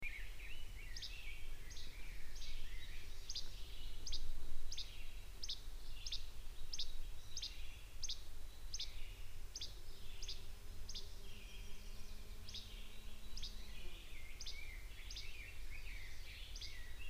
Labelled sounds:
Least Flycatcher (Empidonax minimus)
- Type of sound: song
- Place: Sax-Zim Bog, St. Louis Co., Minnesota, United States
- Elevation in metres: 400
- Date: 2021-06-19 11:30